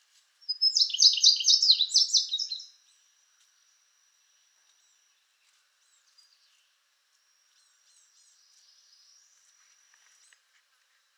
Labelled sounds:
Indigo Bunting (Passerina cyanea)
- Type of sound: song